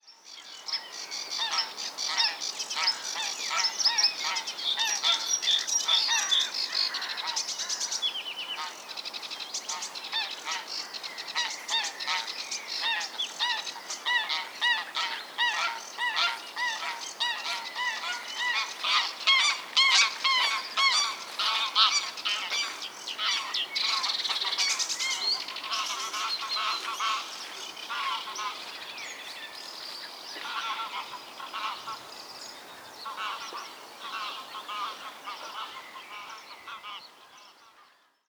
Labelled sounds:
Greylag Goose (Anser anser)
- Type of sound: call
- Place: Viikki-Vanhankaupunginlahti, Helsinki, Uusimaa, Finland
- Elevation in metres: 0
- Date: 2021-05-19 13:45
- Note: Harsh, high calls first and then more typical calls